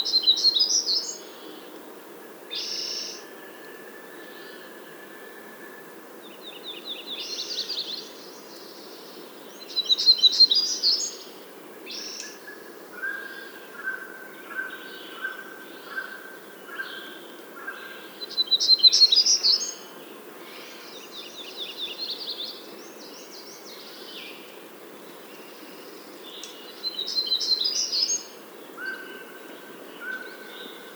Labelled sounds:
Hermit Warbler (Setophaga occidentalis)
- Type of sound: song